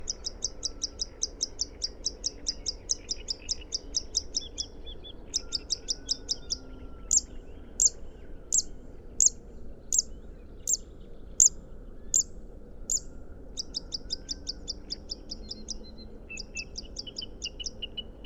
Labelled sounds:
Zitting Cisticola (Cisticola juncidis)
- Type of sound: call, song
- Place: Hyères, Var, Provence-Alpes-Côte d'Azur, France
- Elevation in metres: 0
- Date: 2018-04-22 07:30